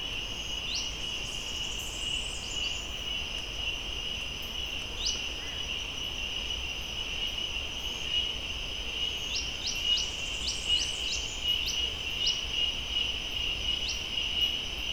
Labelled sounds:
Plain Xenops (Xenops minutus)